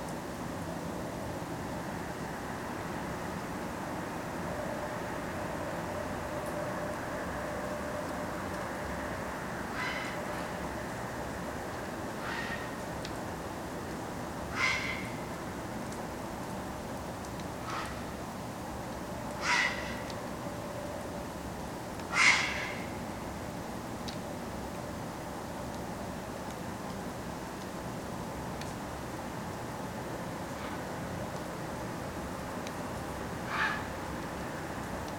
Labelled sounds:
Grey Heron (Ardea cinerea)
- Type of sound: nocturnal flight call